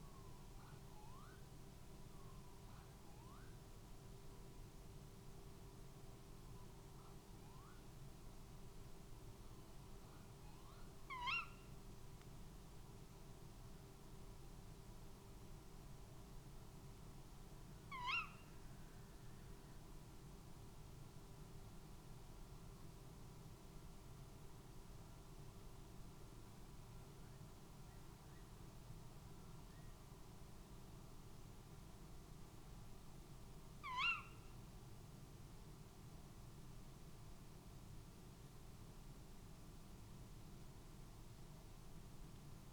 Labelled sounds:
Tawny Owl (Strix aluco)